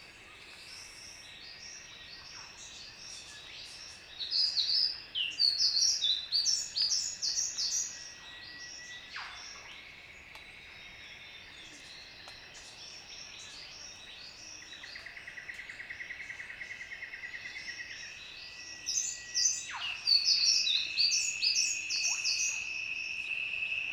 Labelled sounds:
Lewin's Honeyeater (Meliphaga lewinii)
- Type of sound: song